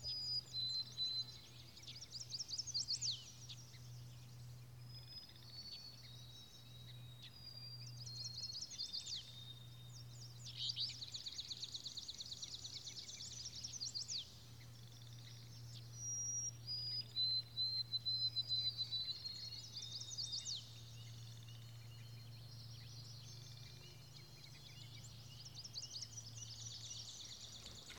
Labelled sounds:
Alder Flycatcher (Empidonax alnorum)
- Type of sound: song